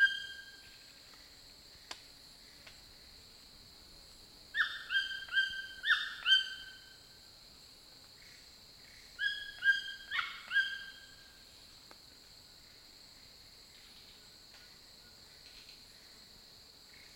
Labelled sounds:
White-throated Toucan (Ramphastos tucanus)